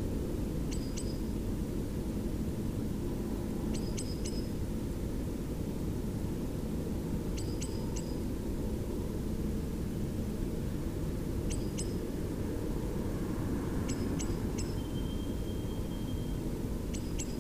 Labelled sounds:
Common Blackbird (Turdus merula)
- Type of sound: alarm call